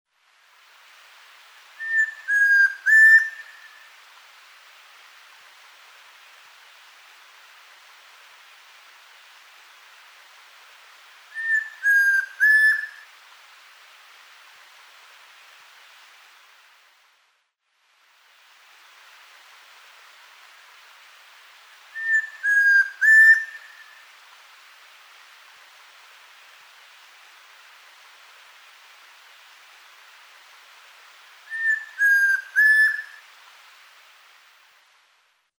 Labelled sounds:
Chestnut-crowned Antpitta (Grallaria ruficapilla)
- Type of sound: song
- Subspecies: ruficapilla
- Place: Napo: 'Cabañas San Isidro', 1-2 km SW Cosanga, Ecuador
- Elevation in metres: 2100